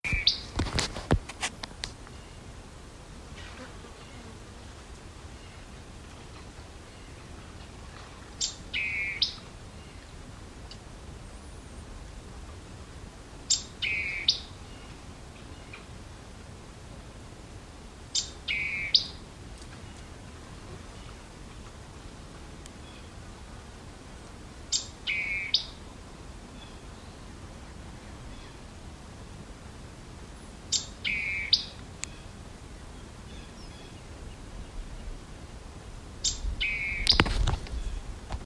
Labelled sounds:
White-eyed Vireo (Vireo griseus)
- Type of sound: song
- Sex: male
- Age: adult
- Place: CR 387, Merkel, Taylor County, Texas, United States
- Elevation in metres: 600
- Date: 2021-04-24 17:00
- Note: Amplified changed from Mp4 to Mp3 Up in the canopy of large live oak trees